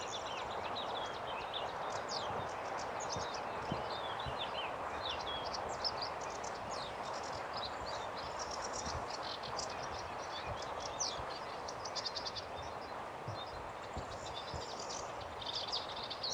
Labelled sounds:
Sedge Warbler (Acrocephalus schoenobaenus)
- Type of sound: song